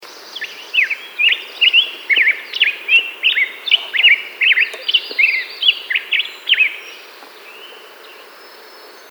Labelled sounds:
Black-headed Grosbeak (Pheucticus melanocephalus)
- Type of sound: song
- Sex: male
- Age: adult
- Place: Foresthill Divide Road, Placer County, California, United States
- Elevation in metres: 1800
- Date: 2023-06-02 07:20